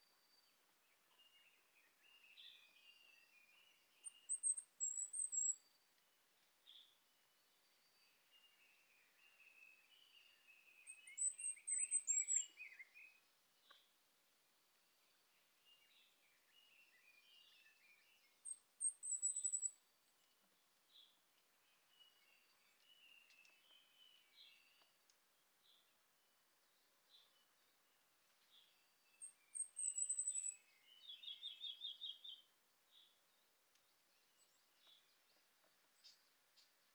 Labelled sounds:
Chestnut-crowned Warbler (Phylloscopus castaniceps)
- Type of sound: song